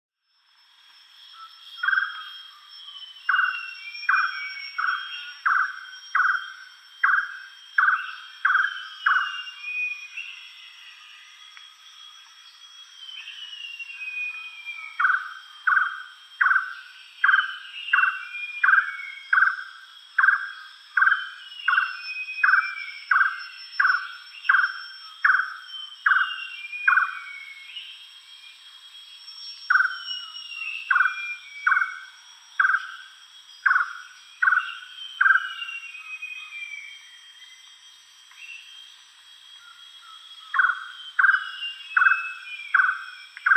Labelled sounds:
Greater Racket-tailed Drongo (Dicrurus paradiseus)
- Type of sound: call
- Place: Yong trail. Taman Negara, Pahang, Malaysia
- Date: 2014-05-31 10:00
- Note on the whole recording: imitation calls